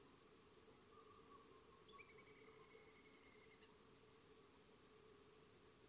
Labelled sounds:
Little Grebe (Tachybaptus ruficollis)
- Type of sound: nocturnal flight call
- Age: adult
- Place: Ireland, Bunmahon, County Waterford
- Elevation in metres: 10
- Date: 2020-06-08 23:30